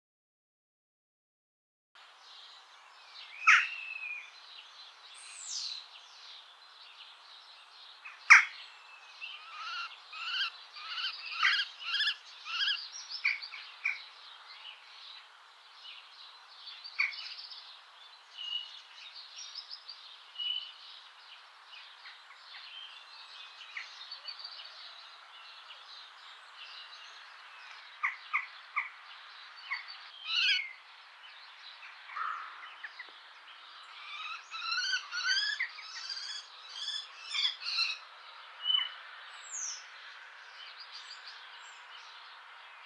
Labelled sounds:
Common Kestrel (Falco tinnunculus)
- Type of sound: call, spec. calls (Lahnen) at courtship feeding
- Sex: male
- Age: adult
- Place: Landsberg am Lech (near Schwifting), Oberbayern, Bayern, Germany
- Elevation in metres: 650
- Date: 2021-04-02 06:42
- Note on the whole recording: a pair of Common Kestrels, male feeds female